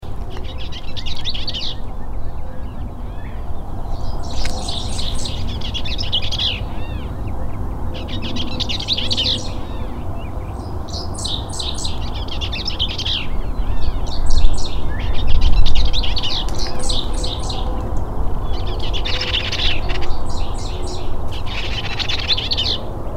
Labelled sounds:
Bell's Vireo (Vireo bellii)
- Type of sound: song
- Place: Konza Prairie Nature Preserve, Riley County, Kansas, United States
- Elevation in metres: 320
- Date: 2017-05-12 07:54
- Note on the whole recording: Extended cut of natural song from bird in thick shrubs bordering on tallgrass. Signal amplified several dB. Silence gap bridges about a minute - signal improves after the gap as bird became more visible